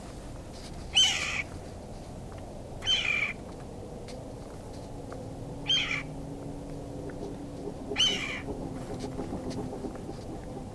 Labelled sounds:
Blue Jay (Cyanocitta cristata)
- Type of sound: call
- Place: Wellington, Larimer County, Colorado, United States
- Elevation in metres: 1600
- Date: 2015-12-19 12:00
- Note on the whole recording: Eight distinct call types given. Recording amplified 4x, and human voices spliced out